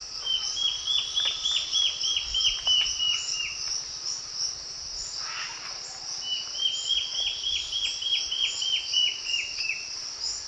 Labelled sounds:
Black-faced Antbird (Myrmoborus myotherinus)
- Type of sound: song
- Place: Posada Amazonas, Tambopata, Madre de Dios, Peru
- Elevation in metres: 220
- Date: 2015-01-03 08:30
- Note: Filtering: high/low pass + noise removal